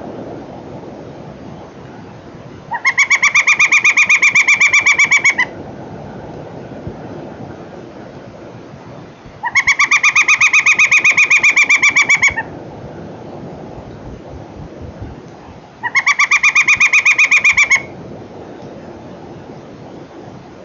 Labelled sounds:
Koepcke's Screech Owl (Megascops koepckeae)
- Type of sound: song